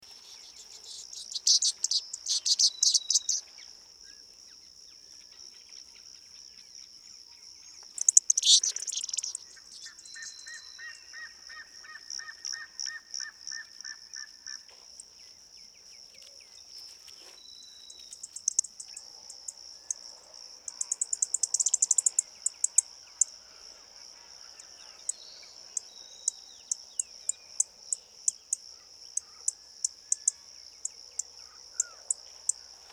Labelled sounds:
Grassland Sparrow (Ammodramus humeralis)
- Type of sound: call
- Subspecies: xanthornus
- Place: Pousada Piuval, Transpantaneira km 12, MT, Brazil
- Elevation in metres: 120
- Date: 2012-10-12 08:00
- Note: natural vocalizations; calls from a pair of birds aggressively interacting. Both of the birds were on and near the ground along a road through fairly open savanna